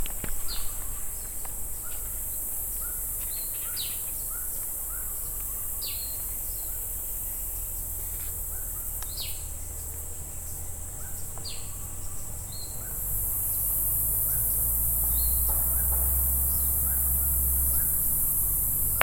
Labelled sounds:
Black-headed Bulbul (Brachypodius melanocephalos)
- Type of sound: call
- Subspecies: melanocephalos
- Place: Temburong Forest, Brunei
- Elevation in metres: 20
- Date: 2019-03-29 15:30